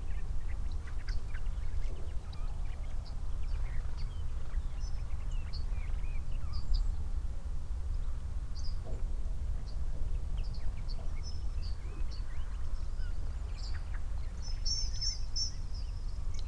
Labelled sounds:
Common Blackbird (Turdus merula)